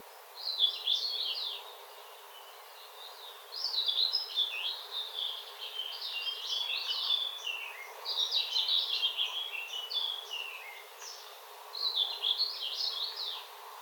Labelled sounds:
Common Whitethroat (Curruca communis)
- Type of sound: song
- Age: adult
- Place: Herttoniemi, Helsinki, Uusimaa, Finland
- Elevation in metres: 10
- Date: 2020-06-21 05:00
- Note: Removed some of the low frequency background noise